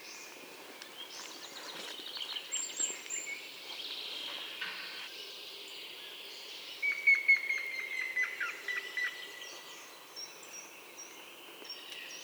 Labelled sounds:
Grey-headed Woodpecker (Picus canus)
- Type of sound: song